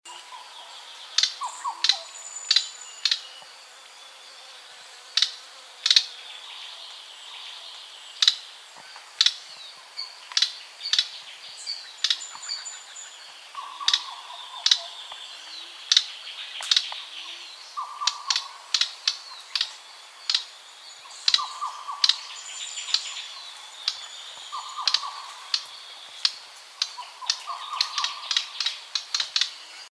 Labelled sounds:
Malagasy Brush Warbler (Nesillas typica)
- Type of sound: call
- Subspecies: typica
- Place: Ranomafana National Park, Vohiparara, Madagascar
- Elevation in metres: 950
- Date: 2012-11-14